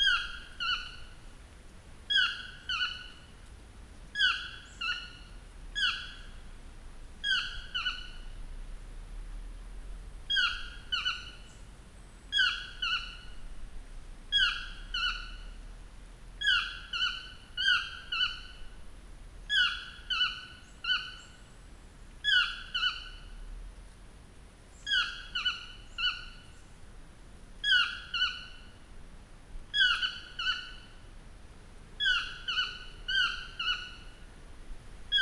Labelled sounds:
Yellow-throated Toucan (Ramphastos ambiguus)
- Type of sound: song